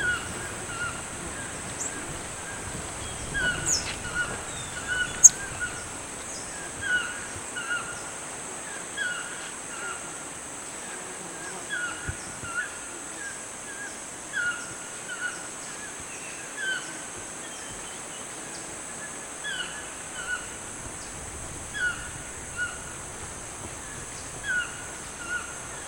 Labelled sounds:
Yellow-throated Toucan (Ramphastos ambiguus)
- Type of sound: song